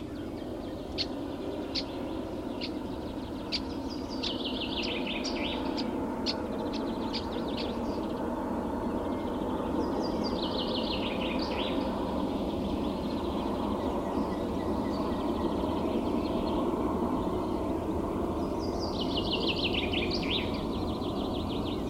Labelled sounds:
Red-backed Shrike (Lanius collurio)